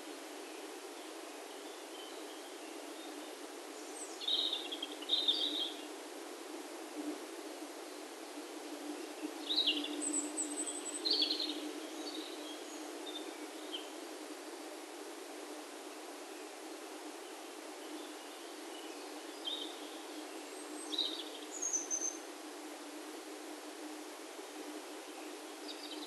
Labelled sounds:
European Robin (Erithacus rubecula)
- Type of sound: song